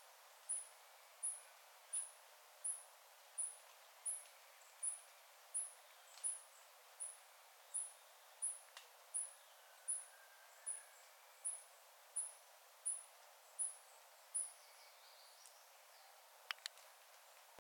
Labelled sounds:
Speckled Hummingbird (Adelomyia melanogenys)
- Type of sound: song